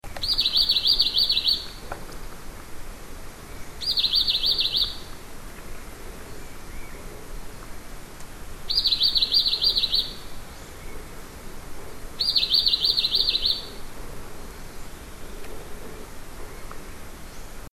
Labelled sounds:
Rufous-throated Wren-Babbler (Spelaeornis caudatus)
- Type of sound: song
- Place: Yongkala, Bhutan
- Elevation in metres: 1600
- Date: 2011-07-04 15:10